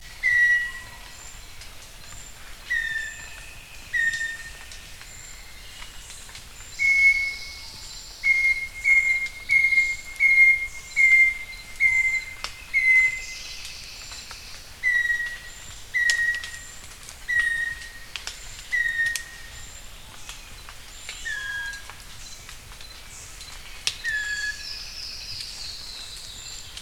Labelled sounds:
Southern Nightingale-Wren (Microcerculus marginatus)
- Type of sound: song
- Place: Rio Cristalino Jungle Lodge, Mato Grosso, Brazil
- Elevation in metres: 200
- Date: 2005-07-26 10:00
- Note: ID certainty 100%. (Archiv. tape 375 side B track 39 seq. A)